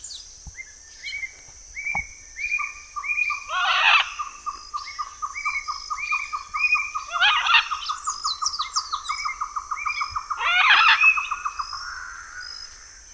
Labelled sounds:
Red-and-green Macaw (Ara chloropterus)
- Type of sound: flight call
- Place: Caracaraí, Roraima, Brazil
- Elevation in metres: 100
- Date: 2016-01-19 07:30